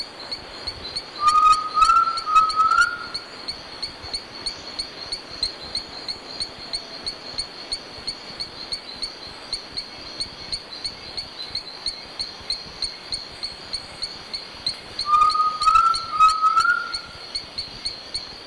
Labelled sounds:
Undulated Tinamou (Crypturellus undulatus)
- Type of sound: song
- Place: Buena Vista, Santa Cruz, Bolivia
- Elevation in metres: 200
- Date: 1994-12-28 06:00
- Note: ID certainty 100%. (Archiv. tape 25 side A track 22 seq. A)